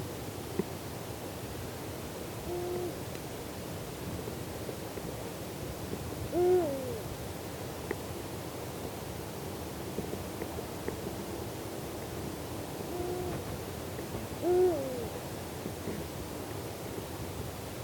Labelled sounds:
Eurasian Eagle-Owl (Bubo bubo)
- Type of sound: song